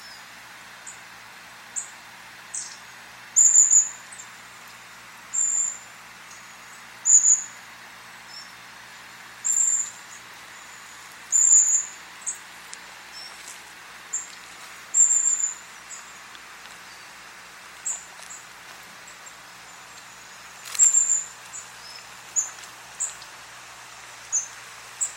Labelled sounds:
Long-tailed Tit (Aegithalos caudatus)
- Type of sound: call, flight call, flock
- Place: Briteiros (Santo Estêvão), Guimarães, Braga, Portugal
- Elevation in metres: 130
- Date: 2022-11-01 10:38